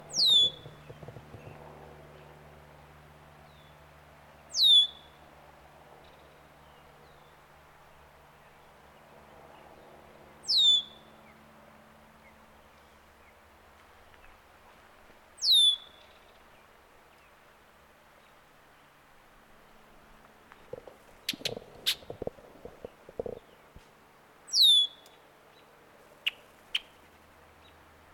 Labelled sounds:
Red-winged Blackbird (Agelaius phoeniceus)
- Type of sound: alarm call
- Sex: male
- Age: adult
- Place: eBird hotspot: Boise Bend Natural Area, Colorado, United States
- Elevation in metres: 1500
- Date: 2023-04-10 10:30
- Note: Recorded with my ZOOM H5 Handy Recorder and High Pass Filter applied with Audacity Sitting next to me in a tree and he don't mind me taking pictures. About 1 meter away. My Guide tell me that it is an alarm call and I don't know for what he is warning about. Obviously he is not scared of me